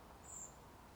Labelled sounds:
Common Blackbird (Turdus merula)
- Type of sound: call
- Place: Gmina Milicz (near Ruda Sułowska), Milicz County, Lower Silesian Voivodeship, Poland
- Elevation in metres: 90
- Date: 2020-08-14 16:50